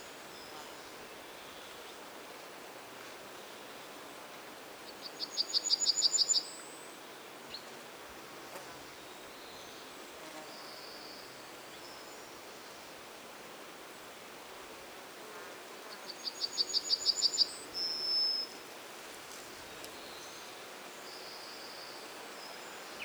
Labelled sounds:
Yellowhammer (Emberiza citrinella)
- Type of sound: song